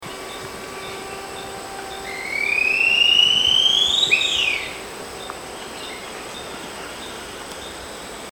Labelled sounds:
White-crested Spadebill (Platyrinchus platyrhynchos)
- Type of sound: song
- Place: Reserva Biologica do Gurupi, Brazil
- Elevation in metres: 190
- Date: 2019-12-04 07:30